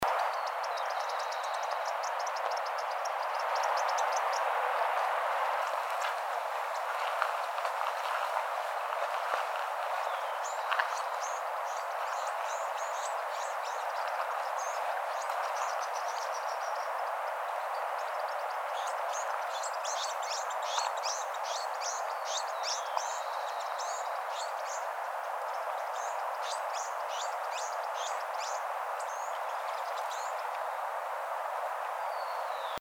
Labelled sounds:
Plain-tailed Warbling Finch (Microspingus alticola)
- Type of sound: call
- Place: Llanganuco lakes, Huascaran National Park, Ancash, Peru
- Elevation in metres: 3850
- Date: 2010-05-18 07:45
- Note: Natural vocalizations at Chinancocha. Two birds moving quickly along open Polylepis edge on hillside